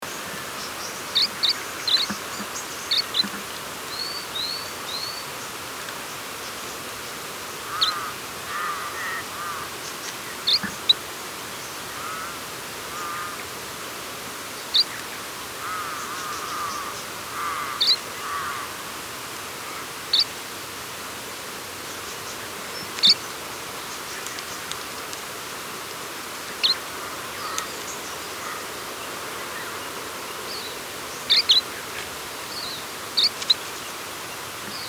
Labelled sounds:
Silvereye (Zosterops lateralis)
- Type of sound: call
- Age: adult
- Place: Bakers Beach, Tasmania, Australia
- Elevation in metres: 10
- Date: 2020-06-24 10:00
- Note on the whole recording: soft contact calls